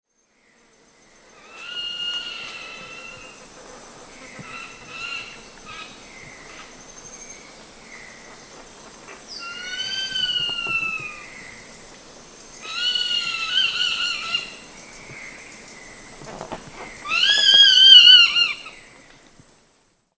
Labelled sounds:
Zone-tailed Hawk (Buteo albonotatus)
- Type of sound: song
- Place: RPPN Olho-de-fogo-rendado - São Sebastião do Passé, São Sebastião do Passé, Bahia, Brazil
- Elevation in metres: 100
- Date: 2015-11-27 08:00